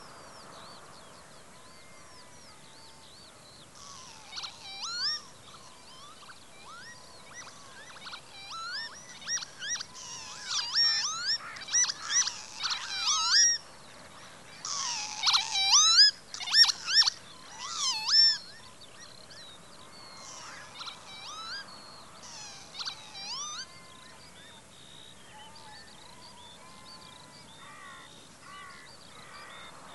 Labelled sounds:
Northern Lapwing (Vanellus vanellus)
- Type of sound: nocturnal flight call
- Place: Coddstown, Wexford, County Wexford, Ireland
- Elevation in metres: 0
- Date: 2022-05-07 02:00